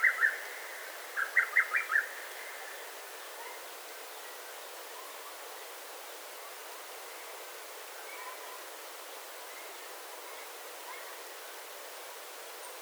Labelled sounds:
Lesser Cuckoo (Cuculus poliocephalus)
- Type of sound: song